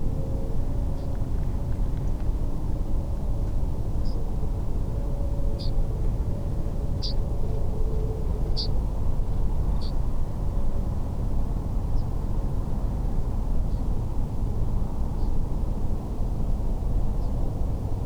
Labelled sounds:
Yellowhammer (Emberiza citrinella)
- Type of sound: flight call
- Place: Maastricht, Maastricht, Limburg, Netherlands
- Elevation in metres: 40
- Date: 2023-11-23 09:00